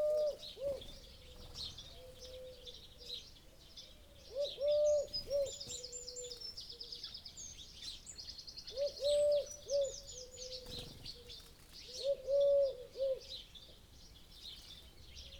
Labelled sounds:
House Sparrow (Passer domesticus)
- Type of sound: call